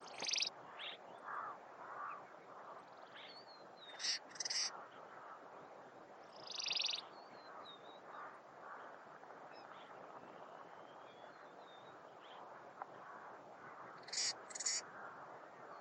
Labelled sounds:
Grey-backed Cisticola (Cisticola subruficapilla)
- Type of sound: call
- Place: Grahamstown, Western District, Eastern Cape, South Africa
- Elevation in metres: 650
- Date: 2017-02-05 06:30